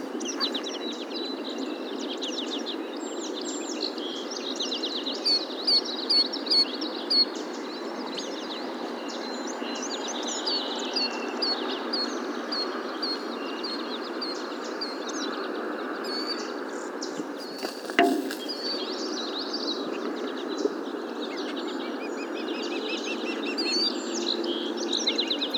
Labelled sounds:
Western Osprey (Pandion haliaetus)